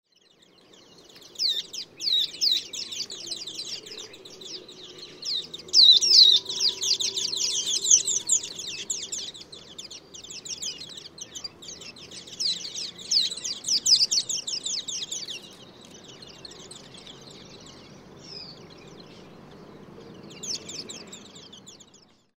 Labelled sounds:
Abyssinian White-eye (Zosterops abyssinicus)
- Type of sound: begging call, call
- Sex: female, male
- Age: juvenile
- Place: Wadi Darbat, Dhofar, Oman
- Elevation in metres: 280
- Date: 2014-01-04 09:26
- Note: Family party with fledged juveniles begging and being fed in upper strata of riverine forest. Recording Equipment: Telinga Pro 7 Stereo Dat Mic, Sounddevices 702